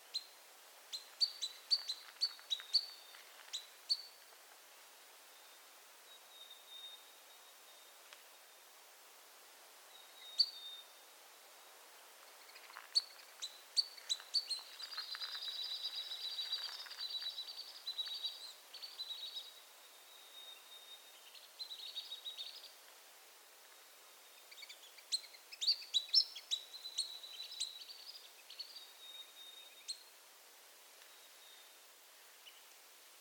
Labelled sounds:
Pygmy Nuthatch (Sitta pygmaea)
- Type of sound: call